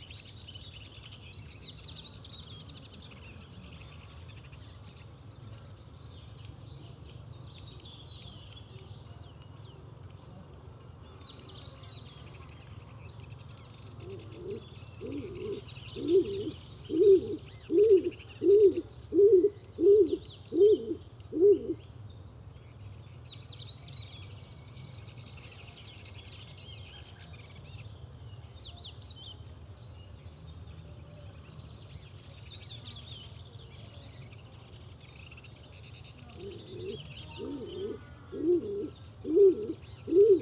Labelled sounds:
Stock Dove (Columba oenas)
- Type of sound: song